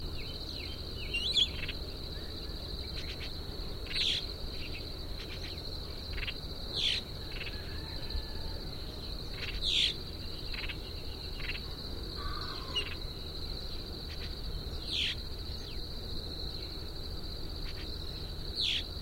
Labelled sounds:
Red-billed Starling (Spodiopsar sericeus)
- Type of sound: call
- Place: Hunan province Yueyang Dong Ting Lake, China
- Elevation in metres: 30
- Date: 2010-06-13